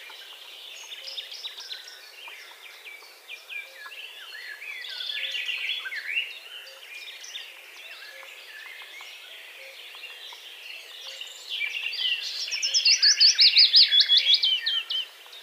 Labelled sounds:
Willow Warbler (Phylloscopus trochilus)
- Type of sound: song